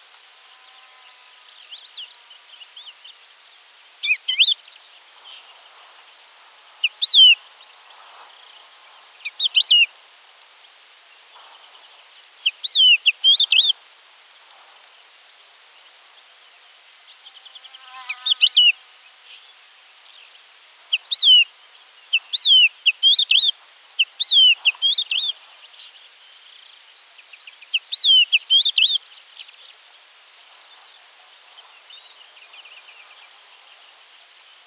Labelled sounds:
Thekla's Lark (Galerida theklae)